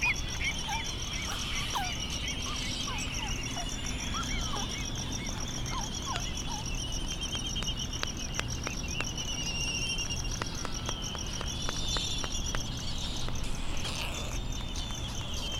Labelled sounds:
Laysan Albatross (Phoebastria immutabilis)